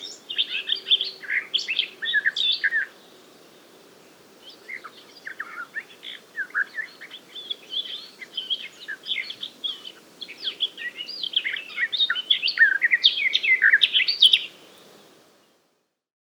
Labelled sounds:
Garden Warbler (Sylvia borin)
- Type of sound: song